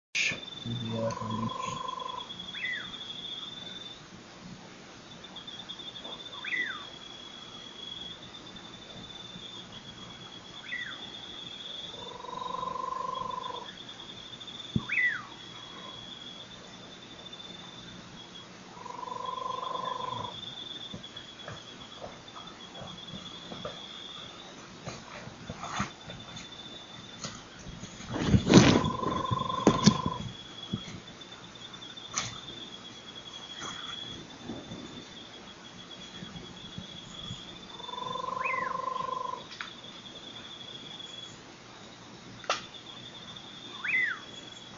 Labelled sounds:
West Peruvian Screech Owl (Megascops roboratus)
- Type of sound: song
- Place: Quebrada Shambo, Zona Reservada Laquipampa, Ferrenafe, Lambayeque, Peru
- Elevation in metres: 1400